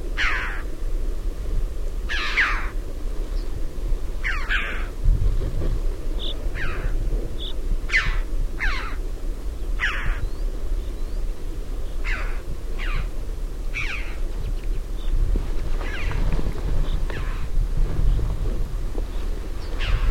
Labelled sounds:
Red-billed Chough (Pyrrhocorax pyrrhocorax)
- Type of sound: song